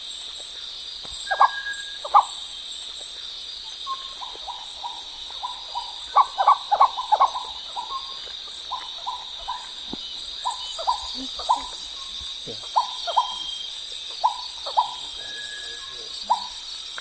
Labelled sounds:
Dulit Frogmouth (Batrachostomus harterti)
- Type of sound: call
- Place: Bakalalan, Sarawak, Borneo, Malaysia
- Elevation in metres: 1100
- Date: 2014-11-21 19:30